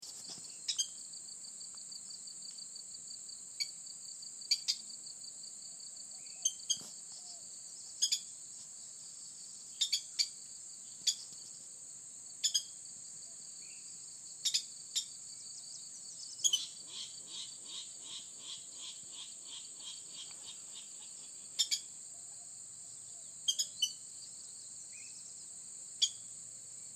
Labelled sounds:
Virginia Rail (Rallus limicola)
- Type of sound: alarm call, call
- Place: Havasu National Wildlife Refuge, Mohave Valley, Mohave County, Arizona, United States
- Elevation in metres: 140
- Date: 2014-05-27 09:00
- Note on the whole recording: There are three VIRAs calling in the recording. The primary bird was about 15 ft away in semi-dense marsh grass about 6 ft tall and repeatedly doing what seemed like a higher pitched version of the common 'tick-it' call. It's possible this was an alarm call due to my close proximity to the bird. At 0:17, 0:43, and 2:04 another bird about 30 ft away gives the common pig-like grunt call. At ~1:20 a third bird, also 10-15 away, gives a high pitched single note 'skew' call. At 2:20 the original bird switches from the high-pitched 'tick-it' call the repeated single note 'skew' call for the duration of the recording. The grunting bird was never seen but both other birds were seen and were adult birds. The birds never got within sight of each other that I could tell but were within no more than 15 ft of each other at times. I was standing very still but was unsure whether the persistent vocalizing was caused by my entering their respective territories or if I just stumbled upon a 3-way territorial dispute